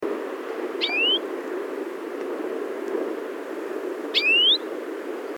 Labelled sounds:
European Greenfinch (Chloris chloris)
- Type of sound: call
- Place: island Schiermonnikoog, Netherlands
- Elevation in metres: 0
- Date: 2010-10-31 10:32
- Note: Bird seen, perched